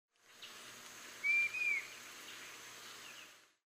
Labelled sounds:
Yellow-crowned Tyrannulet (Tyrannulus elatus)